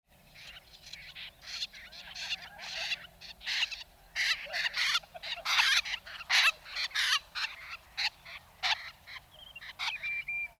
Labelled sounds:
Common Snipe (Gallinago gallinago)
- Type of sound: flight call
- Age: adult
- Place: Masovian Voivodeship, Poland
- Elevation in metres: 110
- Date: 2020-04-23 19:00